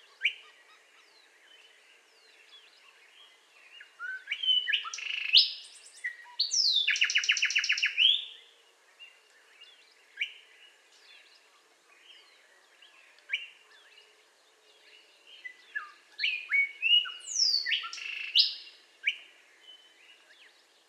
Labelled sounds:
Sinaloa Wren (Thryophilus sinaloa)
- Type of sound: song